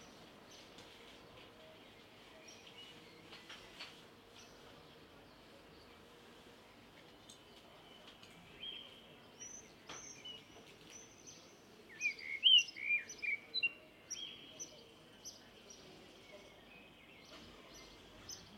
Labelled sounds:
Common Blackbird (Turdus merula)
- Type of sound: song